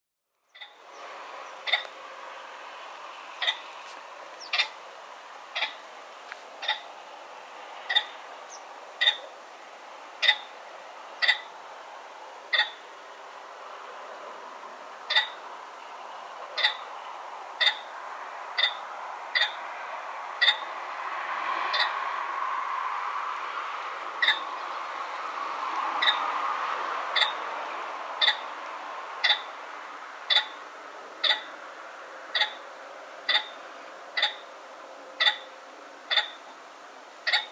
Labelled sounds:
Common Pheasant (Phasianus colchicus)
- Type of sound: call
- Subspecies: torquatus
- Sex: female
- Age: adult
- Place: Cape Nanhui, China
- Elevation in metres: 0
- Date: 2020-05-03 17:00